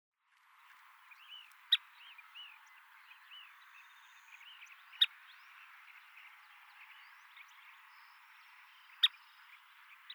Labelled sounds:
Scissor-tailed Flycatcher (Tyrannus forficatus)
- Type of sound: call
- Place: Falcon County Park (near Falcon State Park), Starr Co, Texas, United States
- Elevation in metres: 100
- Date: 2012-04-10 06:16